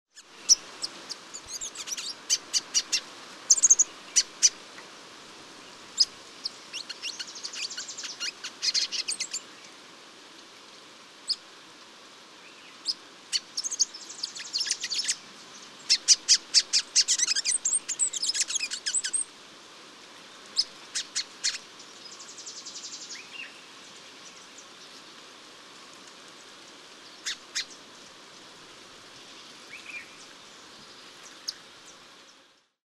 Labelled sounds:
Copper Sunbird (Cinnyris cupreus)
- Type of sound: song
- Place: Kasanka National Park, Northern Province, Zambia
- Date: 2016-09-22 08:00